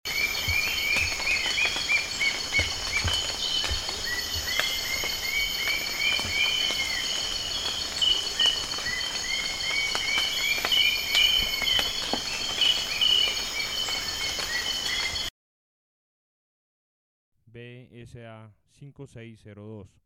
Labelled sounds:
White-flanked Antwren (Myrmotherula axillaris)
- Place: PNN Chiribiquete, cunaré- Amú, Colombia
- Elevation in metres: 350
- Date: 2001-01-02